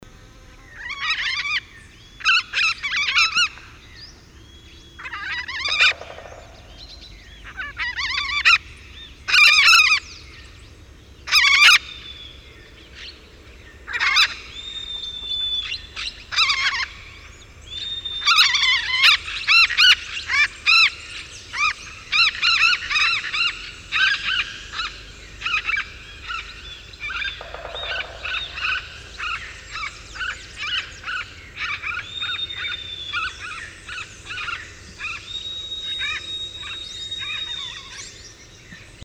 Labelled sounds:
Red-bellied Macaw (Orthopsittaca manilatus)
- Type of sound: song
- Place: new Chinese connect rd JFK highway/Martin Luthere Kingweg, S Para, Suriname
- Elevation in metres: 10
- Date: 2019-08-05 07:41
- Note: Two birds up a Mauritia palm tree